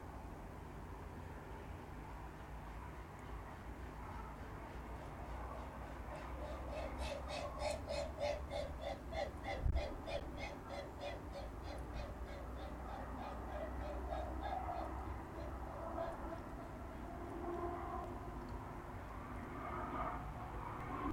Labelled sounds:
Mute Swan (Cygnus olor)
- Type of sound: nocturnal flight call, wing beats
- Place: Jarrow, County Durham, Great Britain, United Kingdom
- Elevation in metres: 30
- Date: 2022-02-15 01:34